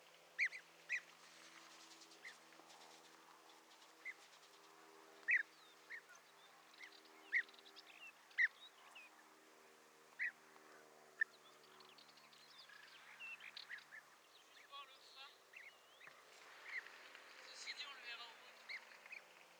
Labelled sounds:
European Bee-eater (Merops apiaster)
- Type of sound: flight call
- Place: Leucate, Aude, Languedoc-Roussillon, France
- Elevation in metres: 40
- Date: 2021-05-12 07:00